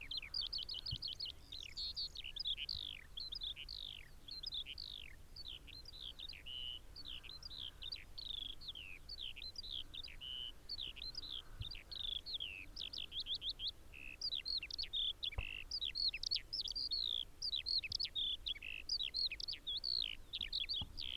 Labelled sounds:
Eurasian Skylark (Alauda arvensis)
- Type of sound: song